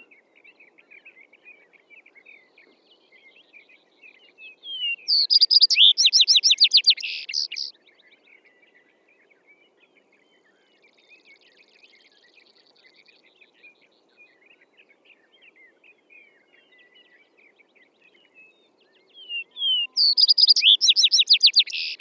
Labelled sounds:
Vesper Sparrow (Pooecetes gramineus)
- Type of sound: song